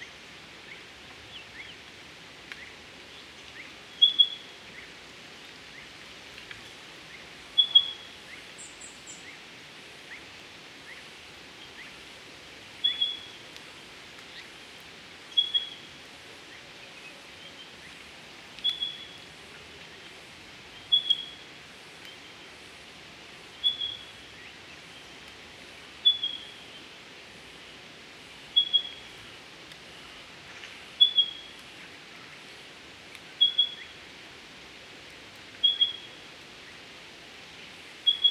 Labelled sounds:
Spotted Pardalote (Pardalotus punctatus)
- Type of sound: song